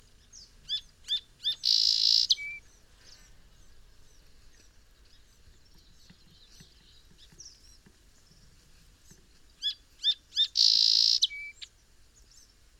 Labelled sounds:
Song Sparrow (Melospiza melodia)
- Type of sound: begging call, song
- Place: Topolobampo, Ahome, Sinaloa, Mexico
- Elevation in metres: 0
- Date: 2019-07-12 08:00